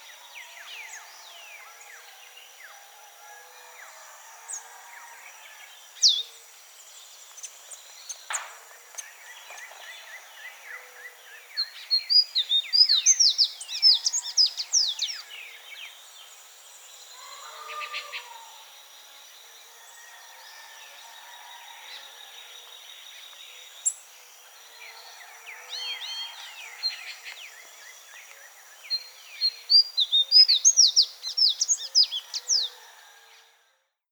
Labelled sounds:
Ruddy-breasted Seedeater (Sporophila minuta)
- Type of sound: song